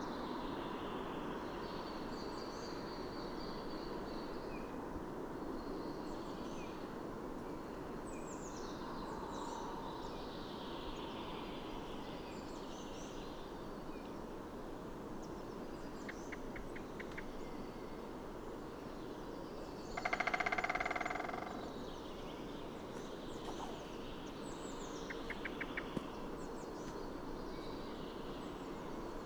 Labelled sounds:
White-backed Woodpecker (Dendrocopos leucotos)
- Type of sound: drumming